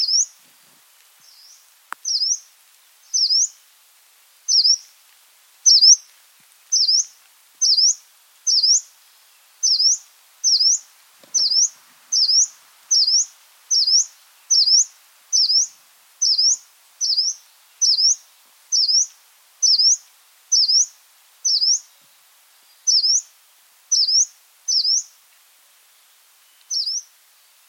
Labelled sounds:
Yellow-browed Warbler (Phylloscopus inornatus)
- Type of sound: call
- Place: Batshireet, Khentii, Mongolia
- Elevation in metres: 1100
- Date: 2016-06-08 18:00